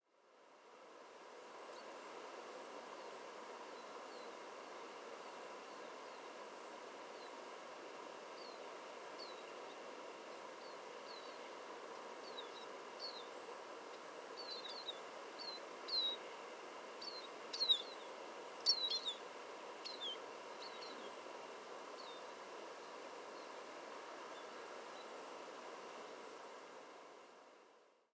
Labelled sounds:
Eurasian Siskin (Spinus spinus)
- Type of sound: call, flight call
- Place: Landsort, Nynäshamn Municipality, Stockholms län, Sweden
- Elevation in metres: 10
- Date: 2023-10-03 07:00